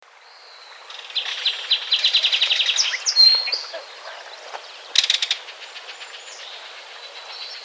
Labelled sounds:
Belted Kingfisher (Megaceryle alcyon)
- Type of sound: call
- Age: adult
- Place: Warrior Point Trail, Sauvie Island, Columbia County, Oregon, United States
- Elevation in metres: 10
- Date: 2020-05-24 09:58